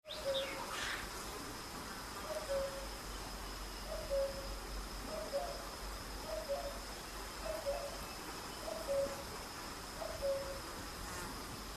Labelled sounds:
Common Cuckoo (Cuculus canorus)
- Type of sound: song
- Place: Outeiro, Montalegre, Vila Real, Portugal
- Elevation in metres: 700
- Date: 2019-06-01 10:59